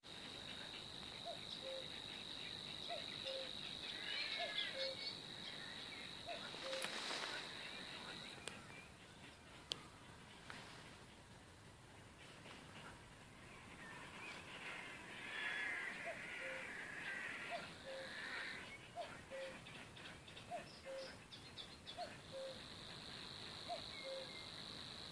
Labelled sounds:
Savi's Warbler (Locustella luscinioides)
- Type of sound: song
- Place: Borreby Mose, Skaelskor, Slagelse, Region Zealand, Denmark
- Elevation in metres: 0
- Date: 2013-06-08 22:11
- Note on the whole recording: No modifications made, recorded with a Samsung Galaxy S3. The recording is of one of two birds singing in the evening in reedbeds at Borreby Mose, Skaelskoer, Denmark. This was the most active bird at that time